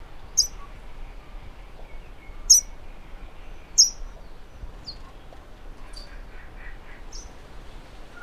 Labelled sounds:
House Sparrow (Passer domesticus)
- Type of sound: call
- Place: Antsiranana Urban, Antsiranana Province, Madagascar
- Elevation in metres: 0
- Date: 2020-08-19 06:30
- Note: High-pitched call